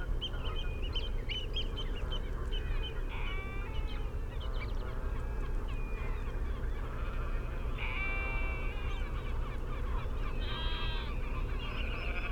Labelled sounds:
Canada Goose (Branta canadensis)
- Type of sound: call